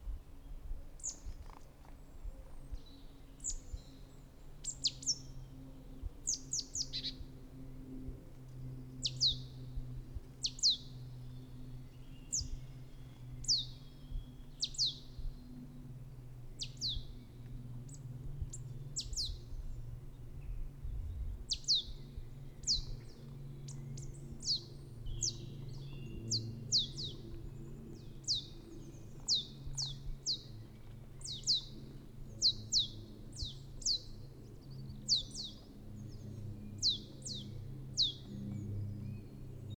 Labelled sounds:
Marsh Tit (Poecile palustris)
- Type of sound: call